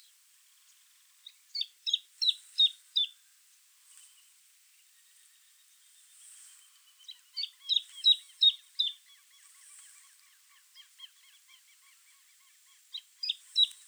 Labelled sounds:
Freckle-breasted Thornbird (Phacellodomus striaticollis)
- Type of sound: song
- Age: adult
- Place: Aceguá, Rio Grande do Sul, Brazil
- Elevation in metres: 130
- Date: 2023-07-30